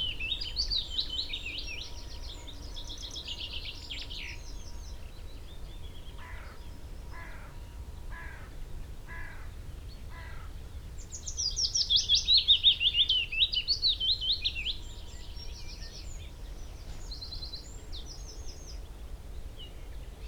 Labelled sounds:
Willow Warbler (Phylloscopus trochilus)
- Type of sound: song